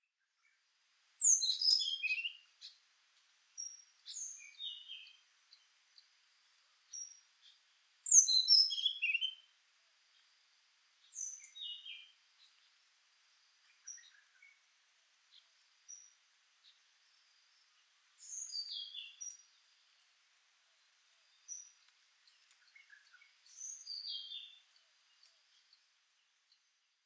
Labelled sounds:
Hainan Blue Flycatcher (Cyornis hainanus)
- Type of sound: song
- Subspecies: hainanus
- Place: Phou Phanang (SW slope), Vientiane Prefecture, Laos
- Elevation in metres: 300
- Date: 2021-10-24 07:30